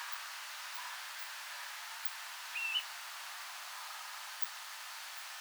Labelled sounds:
Common Ringed Plover (Charadrius hiaticula)
- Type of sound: flight call, nocturnal flight call
- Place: Aljarafe (near Sanlúcar la Mayor), Sevilla, Andalucía, Spain
- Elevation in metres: 140
- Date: 2023-03-30 00:00
- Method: in the hand